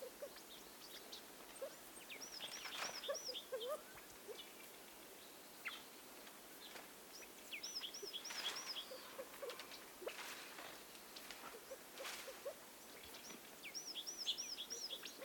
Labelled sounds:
California Quail (Callipepla californica)